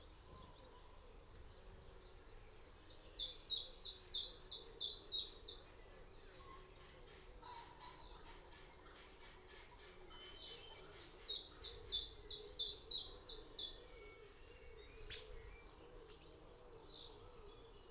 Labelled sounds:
Common Chiffchaff (Phylloscopus collybita)
- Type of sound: song
- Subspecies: collybita
- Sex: male
- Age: adult
- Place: Ryedale District (near West Lutton), North Yorkshire, England, United Kingdom
- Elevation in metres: 100
- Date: 2021-05-03 06:43
- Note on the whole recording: Chiffchaff song ... pre-amped mini jack mics on tripod to Olympus LS 14 ... unattended extended recording ... time edited ... background noise